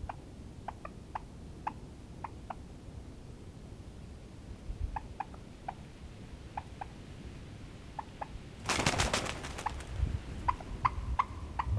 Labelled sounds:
Wild Turkey (Meleagris gallopavo)
- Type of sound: call